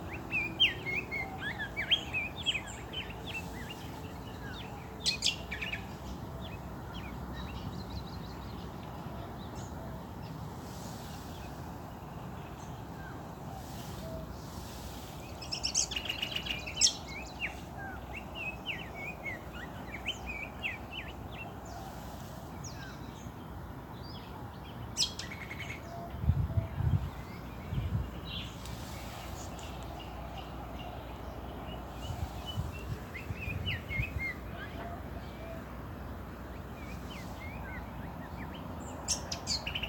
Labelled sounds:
Grey Whistler (Pachycephala simplex)
- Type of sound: song
- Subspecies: simplex
- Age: adult
- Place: Lee Point, Darwin Municipality, Northern Territory, Australia
- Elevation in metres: 10
- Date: 2021-07-06 08:47